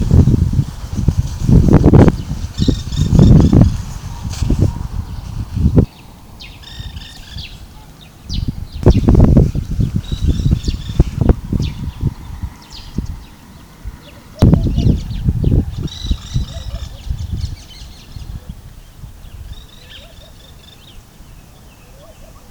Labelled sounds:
African Grey Woodpecker (Dendropicos goertae)
- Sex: male
- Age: adult
- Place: Mairamri / Yeleri / Bazamri, Konduga, Borno, Nigeria
- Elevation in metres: 320
- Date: 2020-09-06 14:30